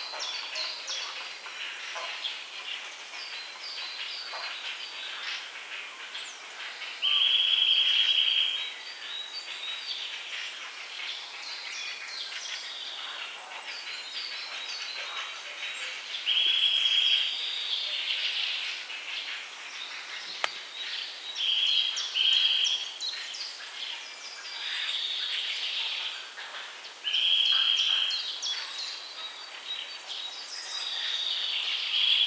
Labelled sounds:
Grey Heron (Ardea cinerea)